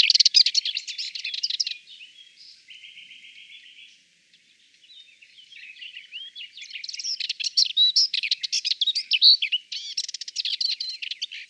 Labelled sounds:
Subalpine Warbler (Sylvia cantillans)